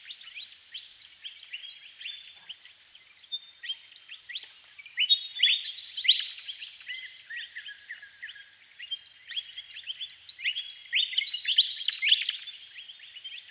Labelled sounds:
Willie Wagtail (Rhipidura leucophrys)
- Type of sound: song